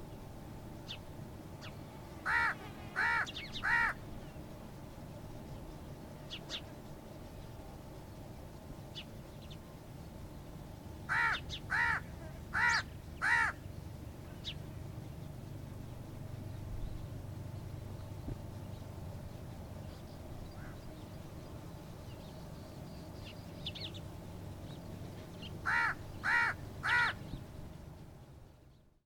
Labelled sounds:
House Crow (Corvus splendens)
- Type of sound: call